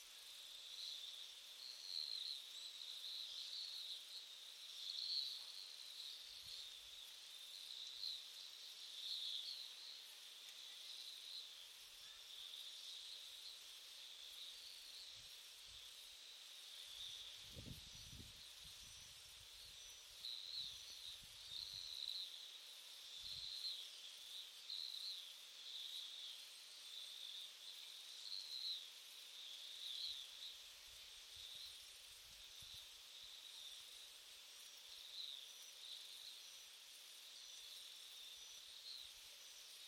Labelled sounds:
Forbes-Watson's Swift (Apus berliozi)
- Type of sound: call, flight call
- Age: adult
- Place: Inhassoro, Inhassoro, Inhambane, Mozambique
- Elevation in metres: 20
- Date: 2017-03-03 18:30